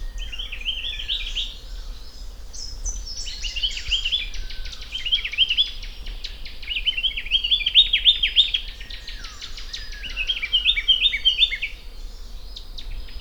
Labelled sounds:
Dark Newtonia (Newtonia amphichroa)
- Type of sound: song